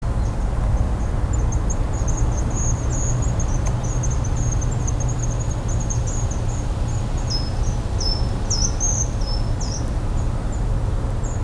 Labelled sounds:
Short-toed Treecreeper (Certhia brachydactyla)
- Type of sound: call
- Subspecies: rossocaucasica
- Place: Abchasia, Pizunda, Georgia
- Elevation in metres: 80
- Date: 2014-08-24 11:30